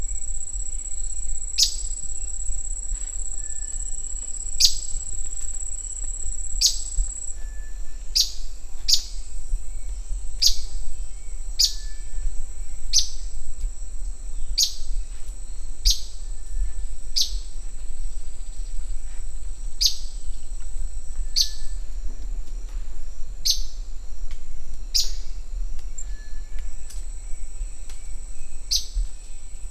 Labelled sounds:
Short-billed Leaftosser (Sclerurus rufigularis)
- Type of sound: call
- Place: Los Indios, Pando, BO, Bolivia
- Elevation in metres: 150
- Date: 2005-10-10 09:00
- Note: track T136. Habitat: Tall riverine forest. Weather: Clear, humid. Distance to observer: 6m. Id-ed by: sight. Sex of main vocalizer: ?. Number vocalizing: 1